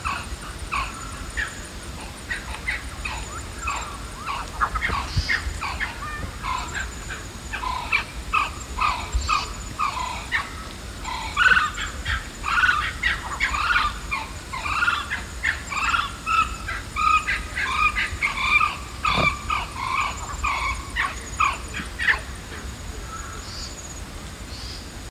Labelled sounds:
Blue-winged Kookaburra (Dacelo leachii)
- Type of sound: song